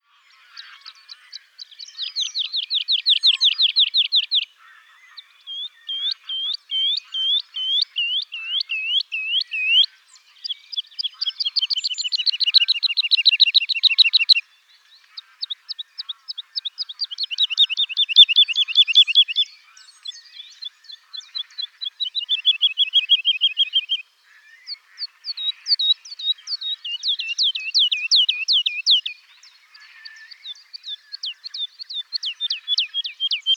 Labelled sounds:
Woodlark (Lullula arborea)
- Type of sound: song
- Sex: male
- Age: adult
- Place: Castricum, Castricum, North Holland, Netherlands
- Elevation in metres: 10
- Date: 2020-04-05 9:00